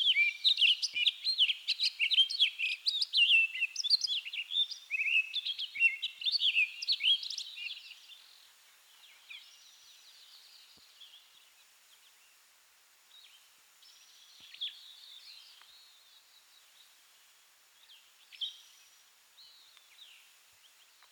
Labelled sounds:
Townsend's Solitaire (Myadestes townsendi)
- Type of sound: song